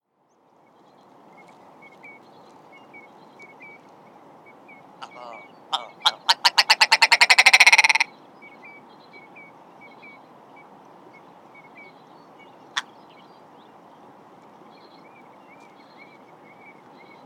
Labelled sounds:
Willow Ptarmigan (Lagopus lagopus)
- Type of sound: song
- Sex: male
- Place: Stekenjokk, Lappland, Sweden
- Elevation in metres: 800
- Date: 2020-06-11 04:00